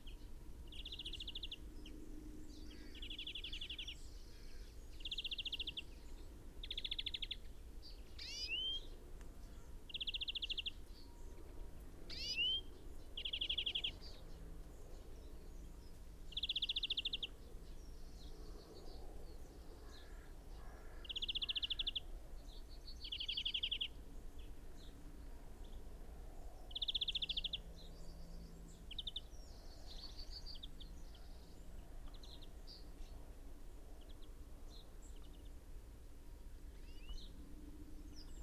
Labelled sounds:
European Greenfinch (Chloris chloris)
- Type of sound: song